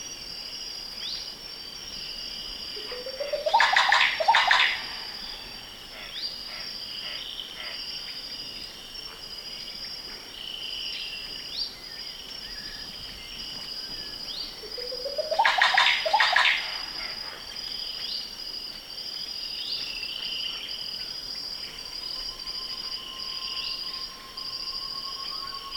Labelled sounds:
Dusky-green Oropendola (Psarocolius atrovirens)
- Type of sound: song
- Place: Samaipata (near Cuevas), Florida, Departamento de Santa Cruz, Bolivia
- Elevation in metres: 1400
- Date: 2020-12-07 18:00